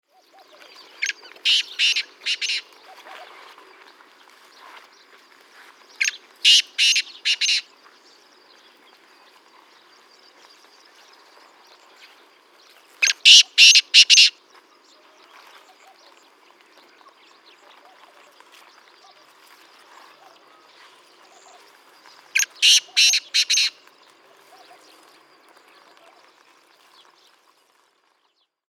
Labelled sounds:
Black Francolin (Francolinus francolinus)
- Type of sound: song
- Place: Minab, Hormozgan Province, Iran
- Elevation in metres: 40
- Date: 2017-04-10 17:29